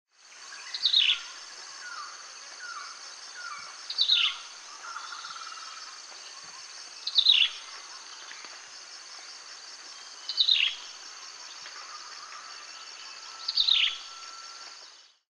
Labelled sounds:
Yellow-bellied Prinia (Prinia flaviventris)
- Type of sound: song
- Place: Kawag Danum, Sabah, Borneo, Malaysia
- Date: 2017-02-16 07:00